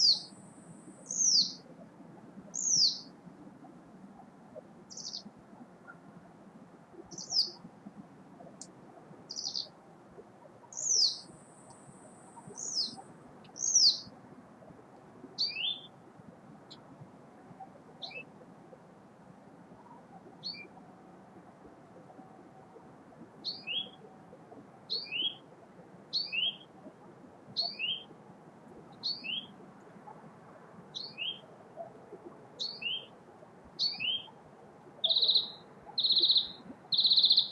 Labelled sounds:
Marsh Warbler (Acrocephalus palustris)
- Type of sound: song